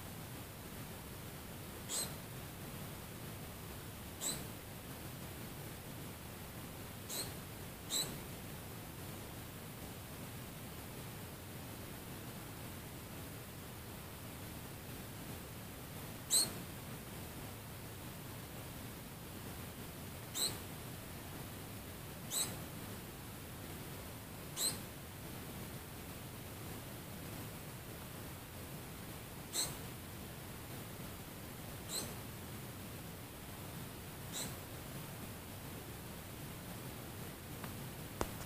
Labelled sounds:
Black-cheeked Gnateater (Conopophaga melanops)
- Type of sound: call